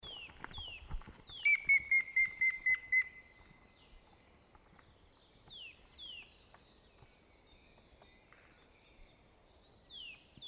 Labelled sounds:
Grey-headed Woodpecker (Picus canus)
- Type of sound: song
- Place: Naturpark Stromberg-Heuchelberg, Baden-Württemberg, Germany
- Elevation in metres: 400
- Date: 2014-03-23
- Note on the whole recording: Sunset